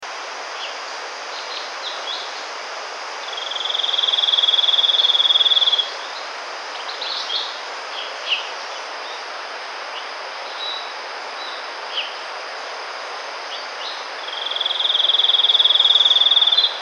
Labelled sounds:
White-breasted Babbler (Stachyris grammiceps)
- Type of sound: song
- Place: Gunung Halimun National Park, Java, Indonesia
- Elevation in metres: 1000
- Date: 2012-11-03
- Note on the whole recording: Same bird as on XC166749